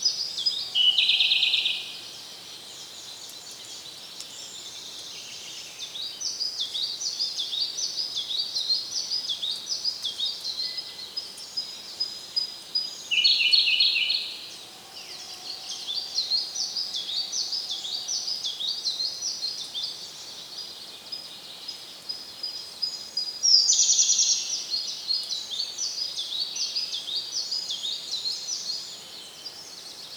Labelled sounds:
Common Chiffchaff (Phylloscopus collybita)
- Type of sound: song